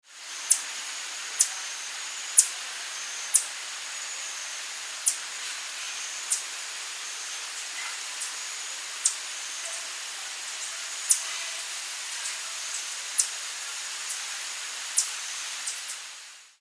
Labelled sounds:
Green-breasted Mango (Anthracothorax prevostii)
- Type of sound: call
- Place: Rancho Naturalista, Costa Rica
- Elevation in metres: 950
- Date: 2016-09-19 13:00
- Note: High-pass filter used. Recorded at the feeders on the upper deck of the lodge; both male and female birds present